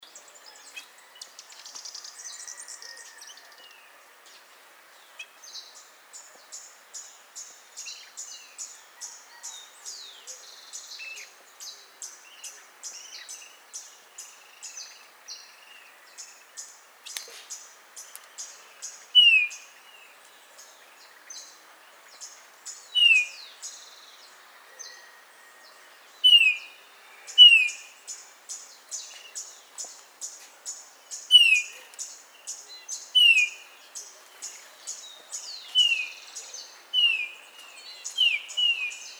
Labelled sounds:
Golden-rumped Euphonia (Chlorophonia cyanocephala)
- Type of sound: call
- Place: Puembo, Distrito Metropolitano de Quito, Pichincha, Ecuador
- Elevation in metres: 2500
- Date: 2016-02-21 08:00
- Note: Natural vocalizations (first quiet "dit" notes, then the loud whistle) from a male about 3m up in cypress tree on hotel grounds